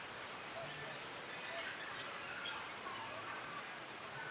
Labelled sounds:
Sayaca Tanager (Thraupis sayaca)
- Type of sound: song
- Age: adult
- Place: Cristianópolis, Fazenda Marco Polo - Goiás, Brazil
- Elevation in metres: 800
- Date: 2022-07-09 15:57